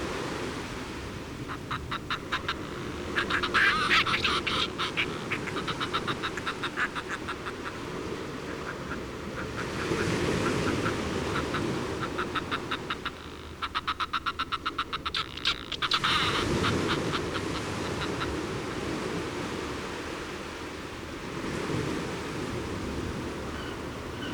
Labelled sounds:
Northern Fulmar (Fulmarus glacialis)
- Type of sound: call